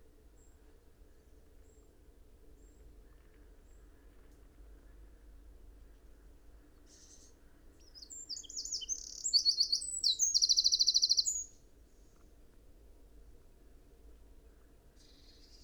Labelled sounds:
Eurasian Wren (Troglodytes troglodytes)
- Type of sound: song